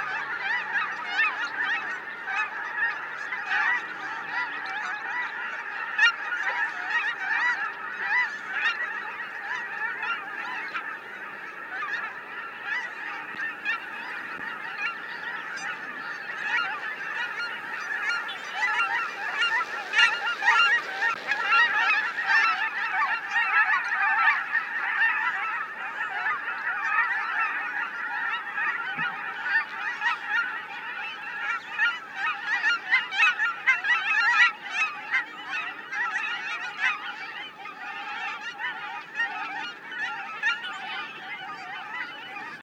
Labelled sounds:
Cackling Goose (Branta hutchinsii)
- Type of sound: call